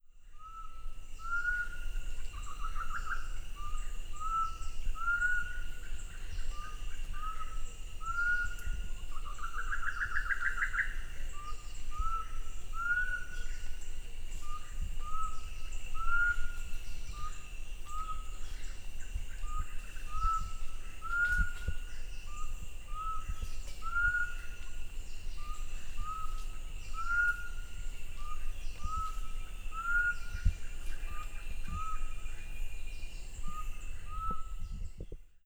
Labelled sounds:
Black Cuckoo (Cuculus clamosus)
- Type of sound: song
- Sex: male
- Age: adult
- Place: New Eddubiase Forest South entrance, Ghana
- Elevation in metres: 180
- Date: 2023-08-13 07:00
- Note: Location approximate. Bird calling from forest. Seen poorly in flight only